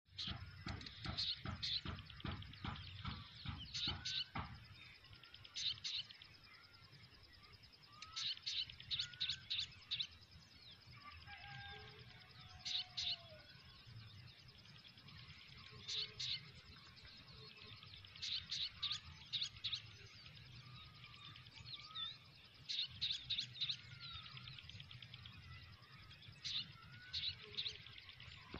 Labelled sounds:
Variable Sunbird (Cinnyris venustus)
- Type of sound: call
- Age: adult
- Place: Mandegee farm, oloitoktok, Kenya
- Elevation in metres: 1500
- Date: 2020-11-16 9:57